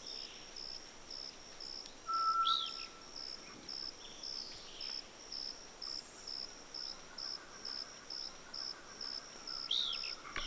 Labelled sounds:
Thicket Tinamou (Crypturellus cinnamomeus)
- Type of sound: song